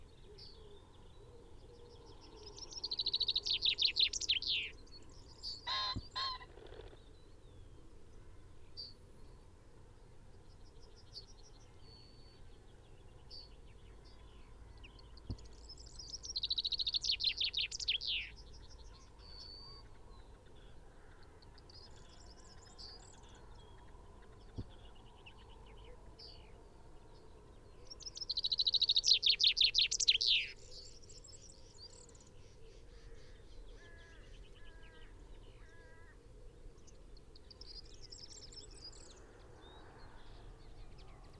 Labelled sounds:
Common Chaffinch (Fringilla coelebs)
- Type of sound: song
- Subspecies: coelebs
- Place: Ryedale District (near West Lutton), North Yorkshire, England, United Kingdom
- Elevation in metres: 90
- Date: 2022-03-26 06:36